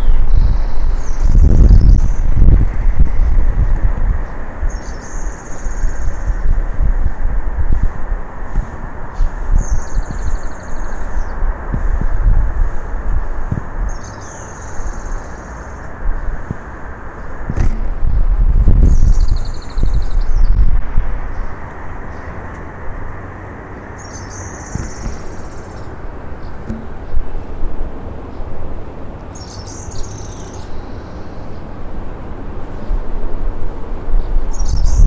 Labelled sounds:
Black Flowerpiercer (Diglossa humeralis)
- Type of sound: song